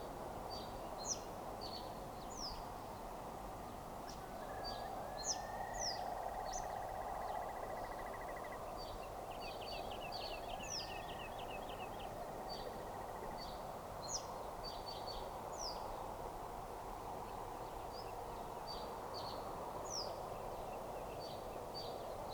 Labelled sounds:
Common Reed Bunting (Emberiza schoeniclus)
- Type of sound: song